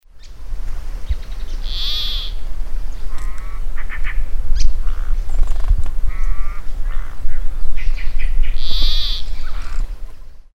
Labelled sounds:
Peruvian Plantcutter (Phytotoma raimondii)
- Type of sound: song
- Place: Bosque de Pómac, north of Chiclayo, Lambayeque, Peru
- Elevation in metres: 100
- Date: 2007-11-12 9:00